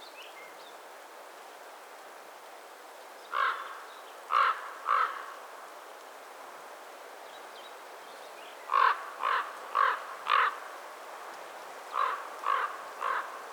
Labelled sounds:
Northern Raven (Corvus corax)